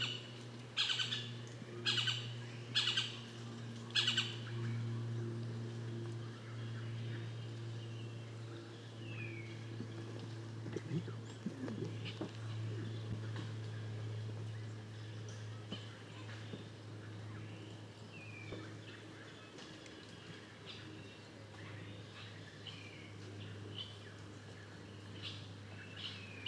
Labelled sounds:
Golden-cheeked Woodpecker (Melanerpes chrysogenys)